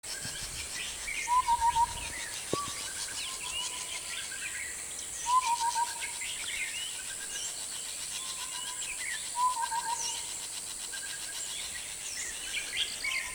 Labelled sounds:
White-browed Scimitar Babbler (Pomatorhinus schisticeps)
- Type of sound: call, song
- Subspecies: schisticeps
- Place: Tatkon, Yamethin, Naypyidaw Union Territory, Myanmar
- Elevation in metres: 440
- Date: 2015-10-27 08:00